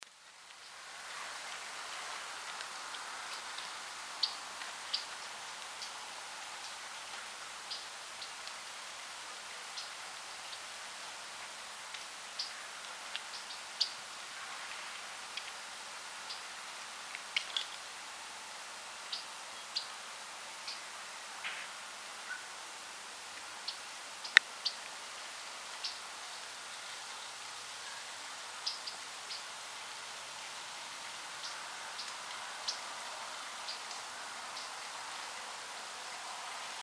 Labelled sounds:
Myrtle Warbler (Setophaga coronata)
- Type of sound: call
- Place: Cut Bank, Glacier County, Montana, United States
- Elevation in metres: 1100
- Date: 2017-09-29 11:38